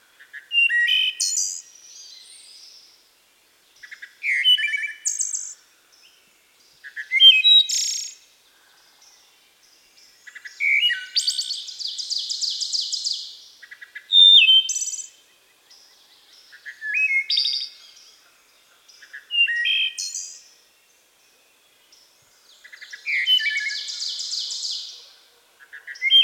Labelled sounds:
Wood Thrush (Hylocichla mustelina)
- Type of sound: song